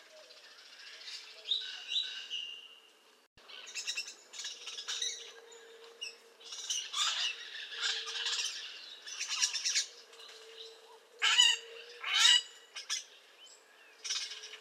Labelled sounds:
Mexican Cacique (Cassiculus melanicterus)
- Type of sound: call